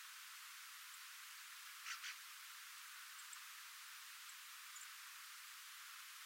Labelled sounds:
Ring Ouzel (Turdus torquatus)
- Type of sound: flight call, nocturnal flight call
- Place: Tombeek Kerkstraat (near Overijse), Vlaams-Brabant, Vlaanderen, Belgium
- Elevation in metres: 50
- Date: 2020-10-03 04:00